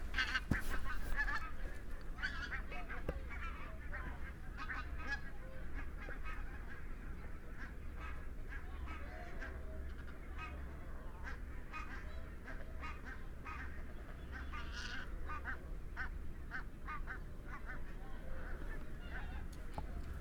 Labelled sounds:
Pink-footed Goose (Anser brachyrhynchus)
- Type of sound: call, flight call
- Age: adult
- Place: Caerlaverock WWT, Dumfriesshire, Scotland, United Kingdom
- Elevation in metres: 10
- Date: 2022-01-31 07:31
- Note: Pink-footed geese call ... dpa 060s in parabolic to MixPre3 ... not edited ... background noise ... Campbell Hide